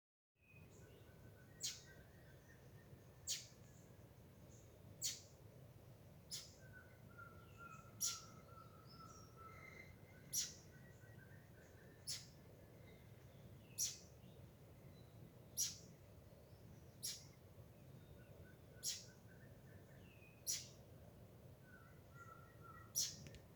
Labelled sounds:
Rufous Gnateater (Conopophaga lineata)
- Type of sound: song
- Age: adult
- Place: Parque Nacional Iguazú, Misiones, Argentina
- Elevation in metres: 190
- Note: Sotobosque en Selva secundaria en buen estado